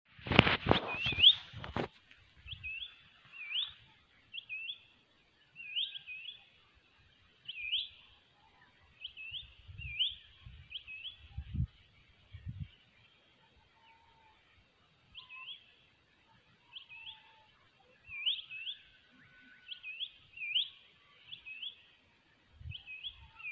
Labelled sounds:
White-browed Scrub Robin (Cercotrichas leucophrys)
- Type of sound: song
- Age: adult
- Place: Mandegee farm, oloitoktok, Kenya
- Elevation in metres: 1500
- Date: 2021-07-18 9:48